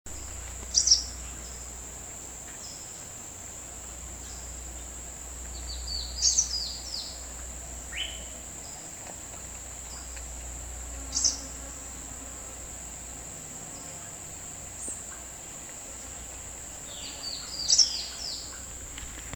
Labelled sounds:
Yellow-bellied Dacnis (Dacnis flaviventer)
- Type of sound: song
- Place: San Jose de Guaviare - Departamento del Guaviare, Colombia
- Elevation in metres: 50
- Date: 2012-06-28 08:36